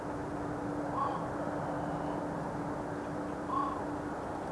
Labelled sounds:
Great Crested Grebe (Podiceps cristatus)
- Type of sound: nocturnal flight call, song
- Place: Saclay, Essonne, Île-de-France, France
- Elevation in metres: 150
- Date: 2018-04-06 01:00